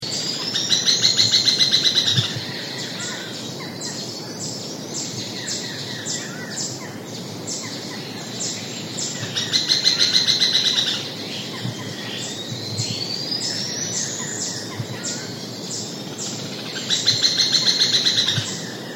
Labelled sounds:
Buff-browed Foliage-gleaner (Syndactyla rufosuperciliata)
- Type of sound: song
- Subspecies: cabanisi
- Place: Old rd Cochabamba - V. Tunari, Camp 4; Carrasco NP, Cochabamba, Bolivia
- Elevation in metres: 1000
- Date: 1996-08-25 6:13